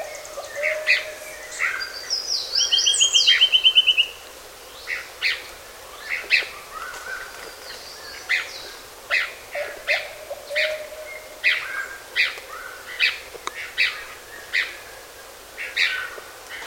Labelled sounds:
Rufous-backed Antvireo (Dysithamnus xanthopterus)